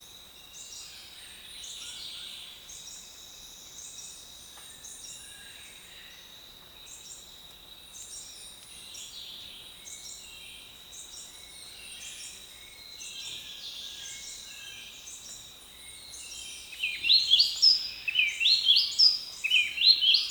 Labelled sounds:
Grey-breasted Wood Wren (Henicorhina leucophrys)
- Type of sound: song
- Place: Parque Regional Barbas-Bremen, Filandia, Quindio. Sector Bremen-La Popa, Colombia
- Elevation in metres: 1800
- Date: 2007-11-07 06:00
- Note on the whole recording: REF: OHM004A 1240. Coro del amanecer. Interior de bosque maduro. 10 m del Mic. Vocalización natural. Trocha Bremen-Buenos Aires. Clima despejado